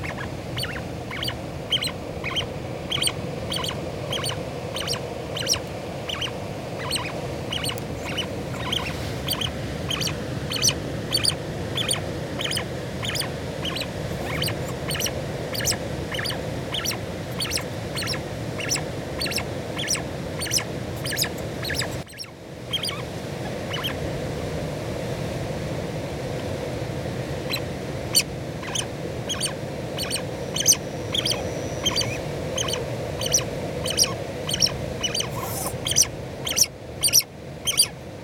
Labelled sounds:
Wedge-tailed Shearwater (Ardenna pacifica)
- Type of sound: begging call